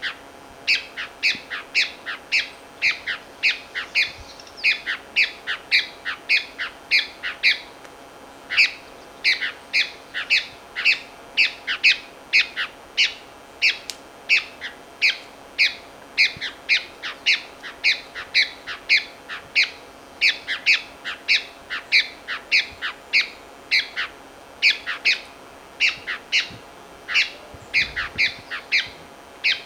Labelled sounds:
Rufous-backed Antvireo (Dysithamnus xanthopterus)
- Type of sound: call